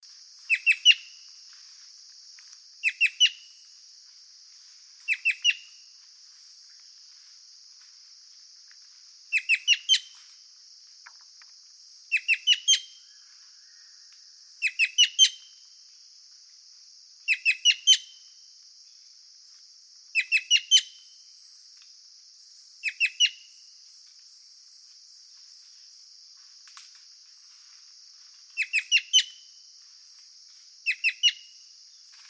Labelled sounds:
Winchell's Kingfisher (Todiramphus winchelli)
- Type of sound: call
- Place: Rajah Sikatuna NP, Bohol, Philippines
- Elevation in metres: 380
- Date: 2016-05-20 06:30